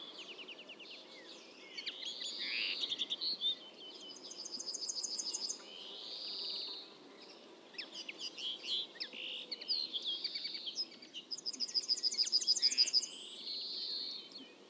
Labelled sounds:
Common Linnet (Linaria cannabina)
- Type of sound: song